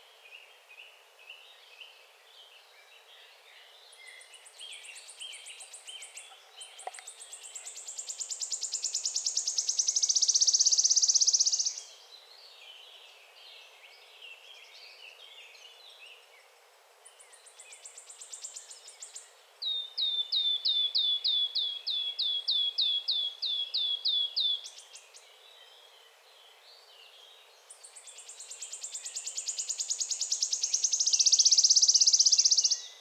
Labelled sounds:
Wood Warbler (Phylloscopus sibilatrix)